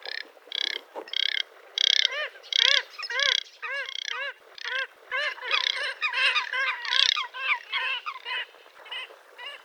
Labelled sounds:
Garganey (Spatula querquedula)
- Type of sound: alarm call, flight call
- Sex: female, male
- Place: Grosseto, Provincia di Grosseto, Toscana, Italy
- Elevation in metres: 0
- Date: 2012-03-19 15:30